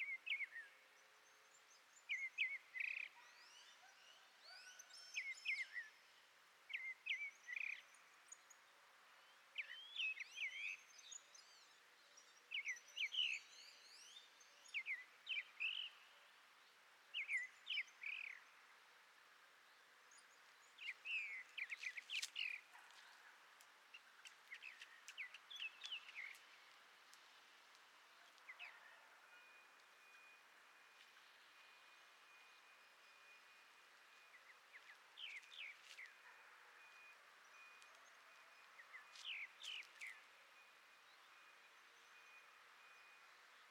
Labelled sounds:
Tropical Mockingbird (Mimus gilvus)
- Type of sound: song